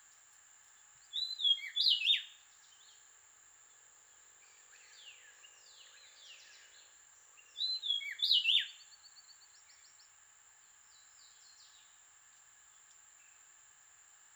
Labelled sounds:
Spot-breasted Wren (Pheugopedius maculipectus)
- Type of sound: song
- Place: Boca del Río, Boca del Río, Veracruz, Mexico
- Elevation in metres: 0
- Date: 2023-07-14 07:40